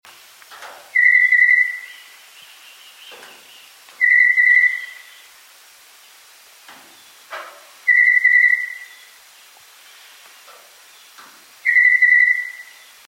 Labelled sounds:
Bokmakierie (Telophorus zeylonus)
- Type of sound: call
- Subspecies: zeylonus
- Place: Wakkerstroom, South Africa
- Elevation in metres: 1700
- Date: 2010-01-01 5:03